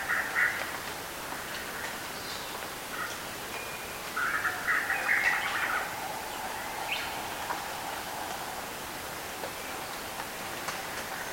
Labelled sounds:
Little Greenbul (Eurillas virens)
- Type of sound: song